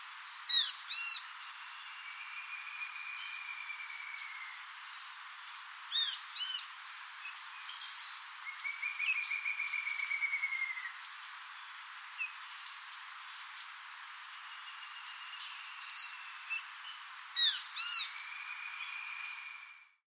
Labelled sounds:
White-flanked Antwren (Myrmotherula axillaris)
- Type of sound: call
- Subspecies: albigula
- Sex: male
- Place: Reserva Mangaloma, Pichincha, Ecuador
- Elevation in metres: 850
- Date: 2015-04-01 08:00